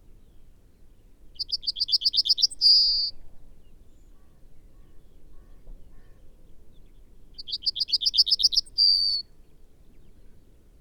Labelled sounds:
Yellowhammer (Emberiza citrinella)
- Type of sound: song